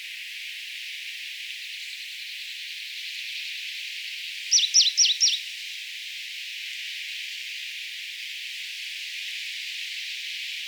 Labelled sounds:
Dusky Warbler (Phylloscopus fuscatus)
- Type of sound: song